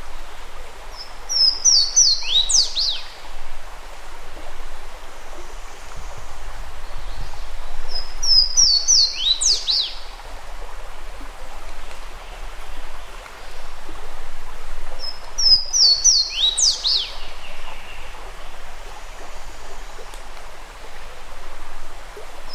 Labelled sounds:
Swainson's Warbler (Limnothlypis swainsonii)
- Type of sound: song